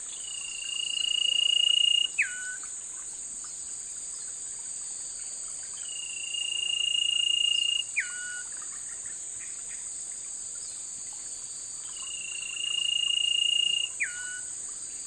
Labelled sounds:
Common Iora (Aegithina tiphia)
- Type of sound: song
- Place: Pandih Batu, Kabupaten Pulang Pisau, Kalimantan Tengah, Indonesia
- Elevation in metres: 10
- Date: 2015-04-13 15:30